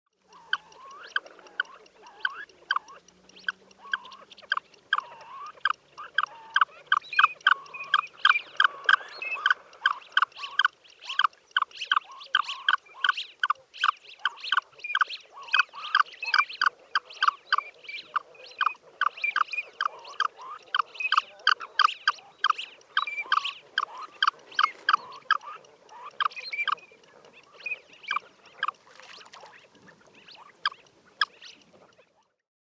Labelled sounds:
Andean Goose (Chloephaga melanoptera)
- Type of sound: call
- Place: Laguna near Lagunillas, Jujuy, Argentina
- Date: 2013-10-18 08:00